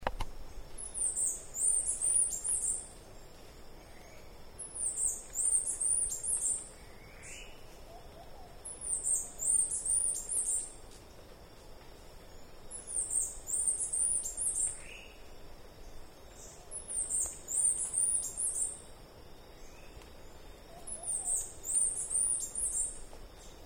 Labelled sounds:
Black-headed Brushfinch (Arremon atricapillus)
- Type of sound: song
- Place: Montezuma Peak Road, Pueblo Rico, Risaralda, W Andes - Tatama National Park, Colombia
- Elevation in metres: 1400
- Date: 2013-07-09 08:00